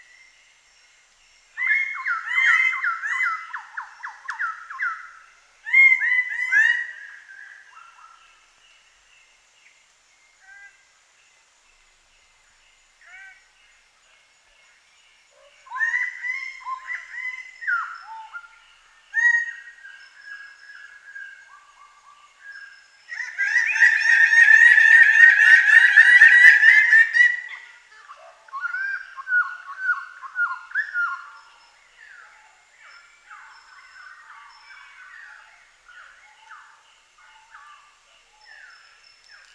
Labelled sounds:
Raggiana Bird-of-paradise (Paradisaea raggiana)
- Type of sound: call